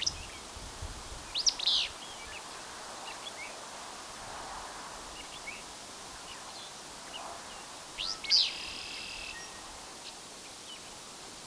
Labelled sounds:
Willow Flycatcher (Empidonax traillii)